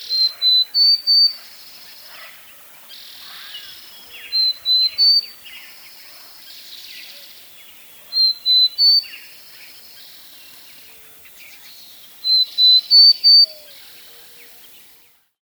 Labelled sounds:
Mountain Chickadee (Poecile gambeli)
- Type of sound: song